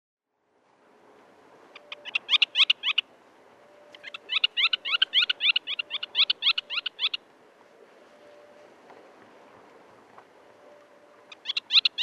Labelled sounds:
Common Miner (Geositta cunicularia)